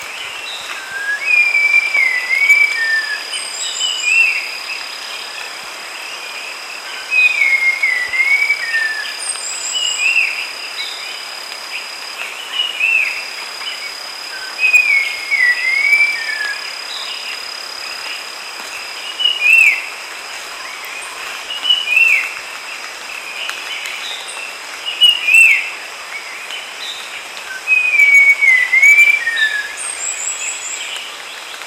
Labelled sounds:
Spot-winged Thrush (Geokichla spiloptera)
- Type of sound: call, song
- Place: Thurusevana Road, Ratnapura, Sabaragamuwa Province, Sri Lanka
- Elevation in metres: 320
- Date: 2007-03-04 07:00
- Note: Song and calls of two birds in middle storey of forest patch above Koskulana Ganga river